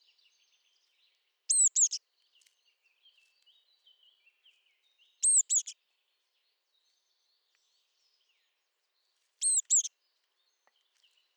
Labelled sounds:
European Crested Tit (Lophophanes cristatus)
- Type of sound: begging call
- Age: juvenile
- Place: Longchaumois, Jura, Bourgogne Franche-Comté, France
- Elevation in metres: 1400
- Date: 2018-06-27 06:30